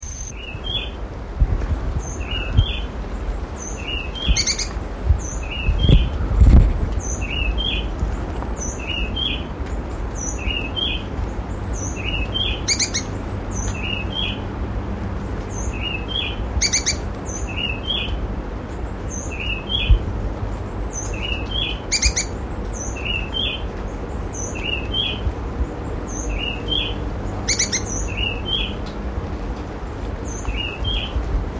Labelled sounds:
Sulphur-bellied Tyrannulet (Mecocerculus minor)
- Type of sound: call, song
- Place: Zamora-Chinchipe: S Estación Científica San Francisco, Ecuador
- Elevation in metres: 2300
- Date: 1999-10-10 08:00